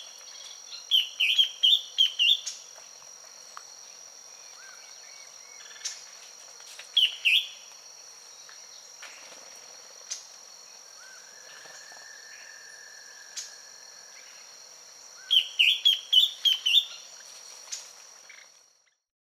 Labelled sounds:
Ferruginous Antbird (Drymophila ferruginea)
- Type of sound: song